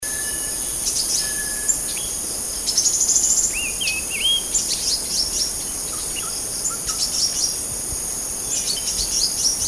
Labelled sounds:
Crimson Sunbird (Aethopyga siparaja)
- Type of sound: call
- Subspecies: siparaja
- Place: Rainforest Discovery Center, Forest Trail, Sepilok, Sandakan, Sabah, Malaysia
- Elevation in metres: 100
- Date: 2009-08-06